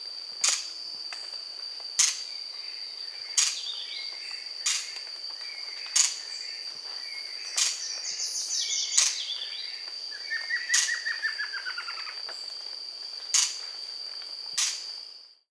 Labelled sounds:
Lineated Foliage-gleaner (Syndactyla subalaris)
- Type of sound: call
- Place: RNA Arrierito Antioqueño, Anorí, Antioquia, Colombia
- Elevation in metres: 1800
- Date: 2020-03-11 09:00